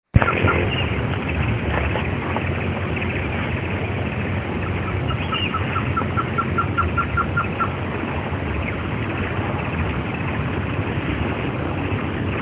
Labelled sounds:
Orange-breasted Trogon (Harpactes oreskios)
- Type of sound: call
- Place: Gajahmungkur Hill-Tahura Raden Soerjo, East Java, Indonesia
- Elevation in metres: 1320
- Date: 2013-05-19 09:34
- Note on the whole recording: Recording was done in Gajahmungkur hill near the open road. There were lots of Cemara gunung (Casuarina junghuniana). Distance from observer is approx. 5 m, the weather was not very sunny